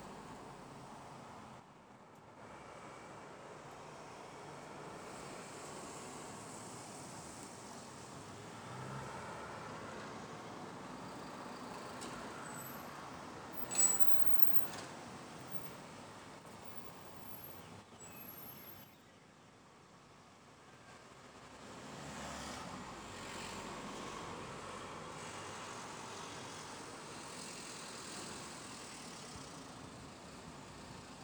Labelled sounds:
Common Myna (Acridotheres tristis)
- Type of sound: song